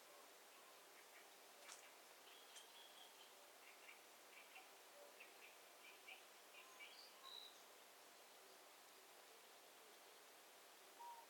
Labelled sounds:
Common Cuckoo (Cuculus canorus)